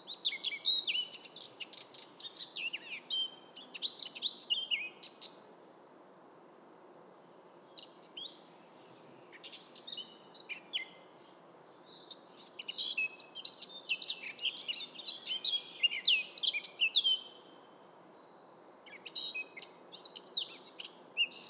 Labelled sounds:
Eurasian Blackcap (Sylvia atricapilla)
- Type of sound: song